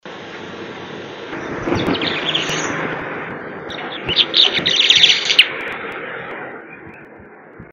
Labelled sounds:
Blue-and-white Swallow (Pygochelidon cyanoleuca)
- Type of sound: call
- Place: Salta, city, Argentina
- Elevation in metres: 1200
- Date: 2006-11-10 10:20
- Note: in the city